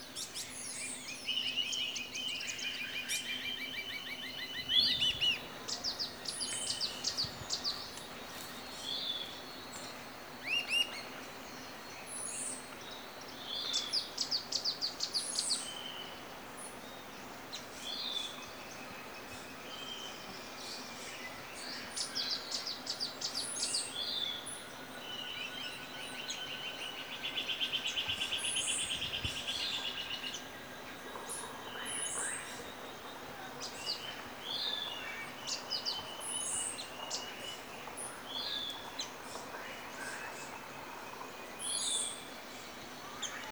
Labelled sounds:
Planalto Woodcreeper (Dendrocolaptes platyrostris)
- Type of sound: song